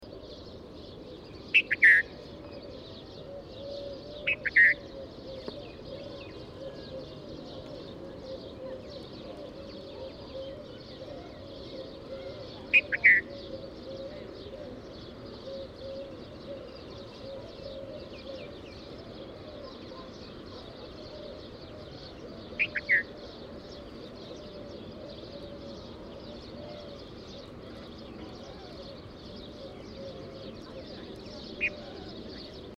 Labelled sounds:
Red-vented Bulbul (Pycnonotus cafer)
- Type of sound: call, song
- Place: Barbar, Al-Muḥāfaẓat aš-Šamālīyah, Bahrain
- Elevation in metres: 10
- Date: 2021-04-09 16:00